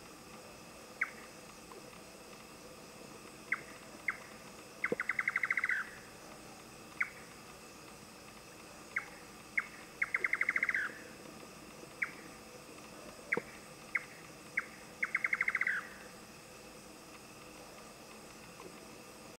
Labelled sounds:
Indian Nightjar (Caprimulgus asiaticus)
- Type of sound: song